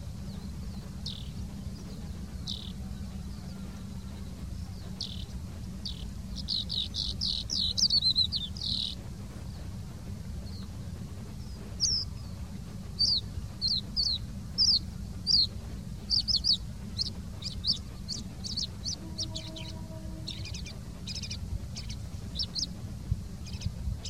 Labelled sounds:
Sand Lark (Alaudala raytal)
- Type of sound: call